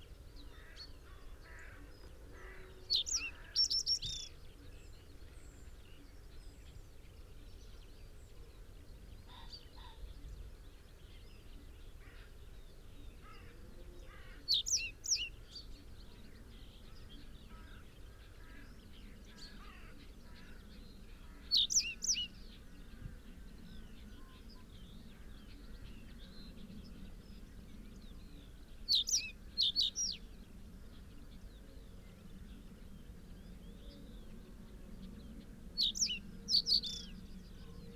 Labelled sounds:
Common Reed Bunting (Emberiza schoeniclus)
- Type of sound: song